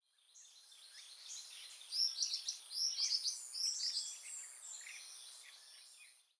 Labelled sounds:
Black-winged Flycatcher-shrike (Hemipus hirundinaceus)
- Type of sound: song
- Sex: female, male
- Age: adult
- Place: Taman Botani Shah Alam, Selangor, Malaysia
- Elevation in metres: 50
- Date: 2022-12-28 08:00